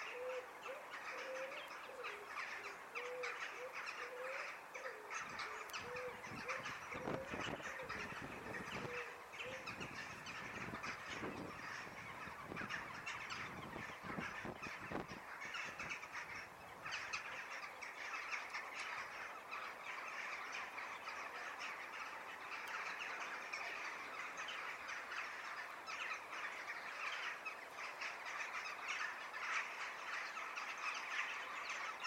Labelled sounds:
Western Jackdaw (Coloeus monedula)